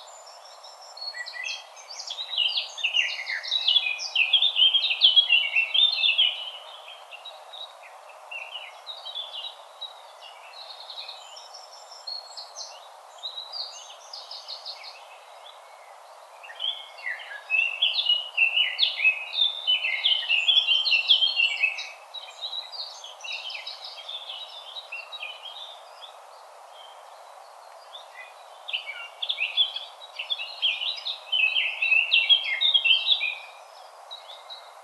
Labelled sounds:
Eurasian Blackcap (Sylvia atricapilla)
- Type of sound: song